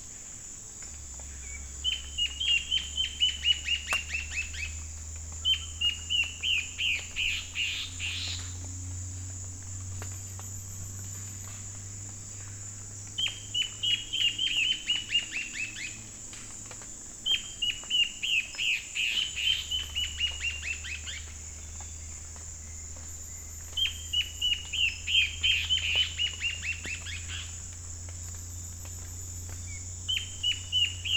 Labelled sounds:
Peruvian Warbling Antbird (Hypocnemis peruviana)
- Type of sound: song